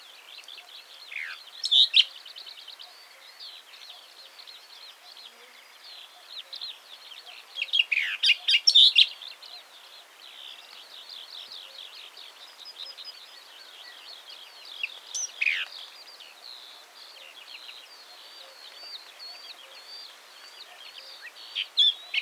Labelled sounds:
Barred Warbler (Curruca nisoria)
- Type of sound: song
- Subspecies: nisoria
- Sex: female, male
- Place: Kuligow, Mazowieckie region, Poland
- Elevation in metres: 90
- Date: 2012-05-12 12:52
- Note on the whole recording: song of a male confronted with playback of its own voice. Rather short strophes given, changing into some sort of subsong after the middle of the recording, a longer more typical strophe given towards the end. As often, no typical diagnostic rattling call is given